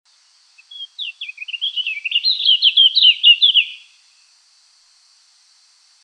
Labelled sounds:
Pemba White-eye (Zosterops vaughani)
- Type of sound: song
- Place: Ngezi Forest, Pemba, Tanzania
- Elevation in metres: 40
- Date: 2012-02-01